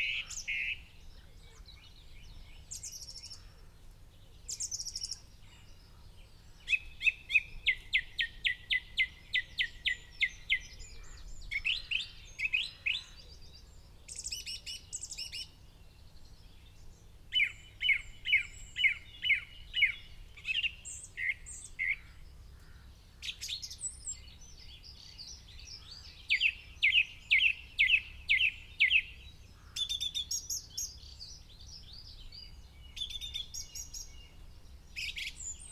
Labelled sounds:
Song Thrush (Turdus philomelos)
- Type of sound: song